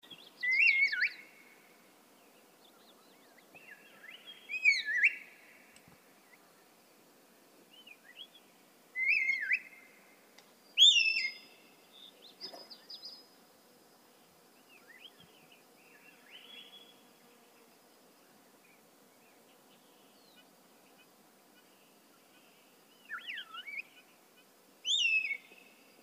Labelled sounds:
Tristram's Starling (Onychognathus tristramii)
- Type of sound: call
- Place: Ein Kedem, Israel
- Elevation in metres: -150
- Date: 2015-03-26 10:00